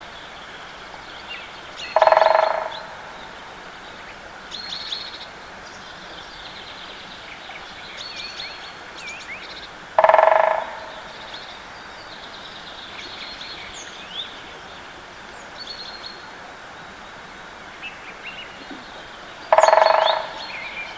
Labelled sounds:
White-backed Woodpecker (Dendrocopos leucotos)
- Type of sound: drumming
- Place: Alexeevka, Russian Federation
- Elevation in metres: 150
- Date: 2010-04-09